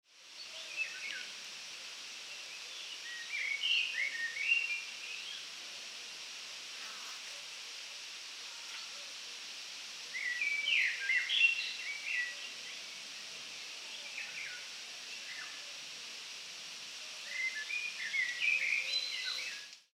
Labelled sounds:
Eurasian Golden Oriole (Oriolus oriolus)
- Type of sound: song
- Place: Grasse, Alpes-Maritimes, Provence-Alpes-Côte d'Azur, France
- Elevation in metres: 190
- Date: 2011-05-15 09:30
- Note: filtering soundforge, male at the top of a oak